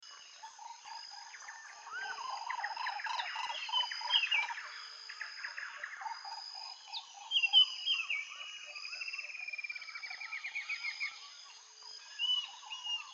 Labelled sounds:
Green Ibis (Mesembrinibis cayennensis)
- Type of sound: call
- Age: adult
- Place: Laney Rickman Nature Reserve, Beni Department, Bolivia
- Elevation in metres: 150
- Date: 2021-11-09 06:12
- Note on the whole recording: perched and in flight; interval shortened at 0:27, possibly different birds, in flight